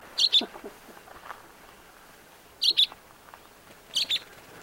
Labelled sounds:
African Crimson-winged Finch (Rhodopechys alienus)
- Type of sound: call
- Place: Oukaïmeden, Al Haouz, Marrakech-Safi, Morocco
- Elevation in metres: 2600
- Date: 2017-04-02 10:00